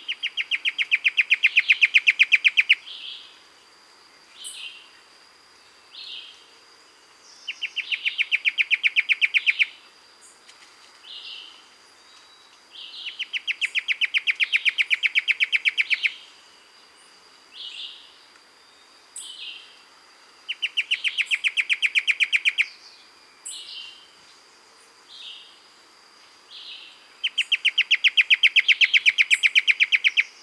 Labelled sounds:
Black-hooded Antwren (Formicivora erythronotos)